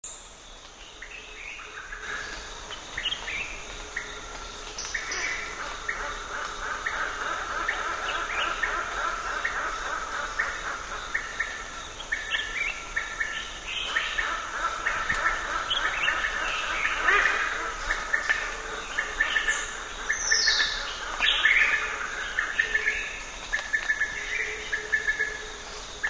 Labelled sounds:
Speckled Tinkerbird (Pogoniulus scolopaceus)
- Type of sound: song
- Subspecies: flavisquamatus
- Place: Mabira Forest, Uganda
- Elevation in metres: 1285
- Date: 2015-09-05 08:05